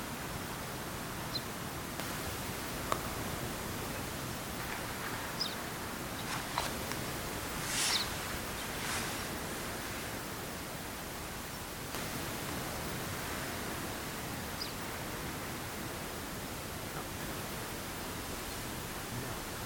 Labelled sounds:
Tawny Pipit (Anthus campestris)
- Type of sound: flight call
- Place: Castricum, Castricum, Noord-Holland, Netherlands
- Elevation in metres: 10
- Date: 2018-09-01 08:00